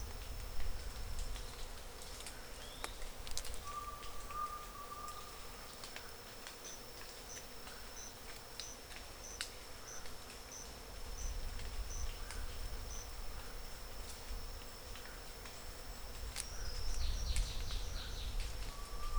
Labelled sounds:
Undulated Tinamou (Crypturellus undulatus)
- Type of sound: song